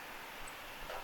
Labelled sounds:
Song Thrush (Turdus philomelos)
- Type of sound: call, flight call
- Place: Cuenca de Pamplona (near Pamplona), Navarra, Navarra, Spain
- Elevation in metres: 440
- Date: 2020-02-06 04:00